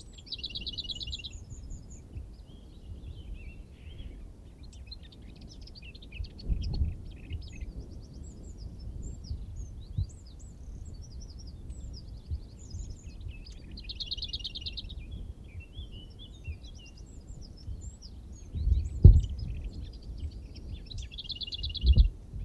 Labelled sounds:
Lesser Whitethroat (Curruca curruca)
- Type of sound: song